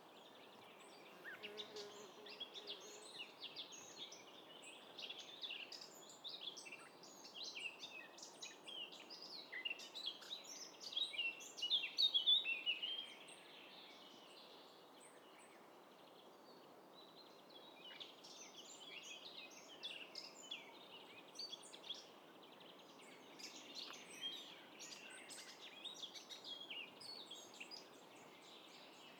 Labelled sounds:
Eurasian Blackcap (Sylvia atricapilla)
- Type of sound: song